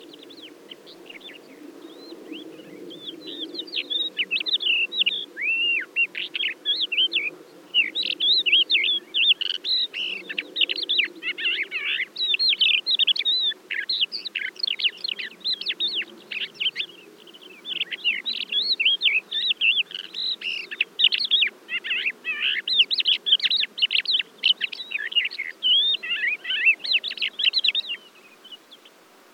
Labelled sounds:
Crested Lark (Galerida cristata)
- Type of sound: song
- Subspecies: magna
- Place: Komsomolskoe/Kazakhstan, Kazakhstan
- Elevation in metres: 226
- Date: 2011-04-11 15:16
- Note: from ground